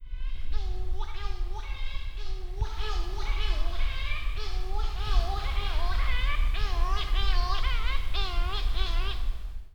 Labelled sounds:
Cory's Shearwater (Calonectris borealis)
- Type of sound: call, flight call
- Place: Lomba da Fazenda, Açores, Portugal
- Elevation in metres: 80
- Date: 2018-06-25 22:00